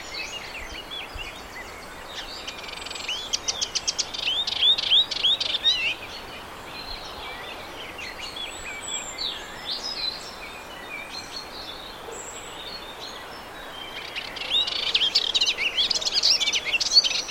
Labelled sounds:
Melodious Warbler (Hippolais polyglotta)
- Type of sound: song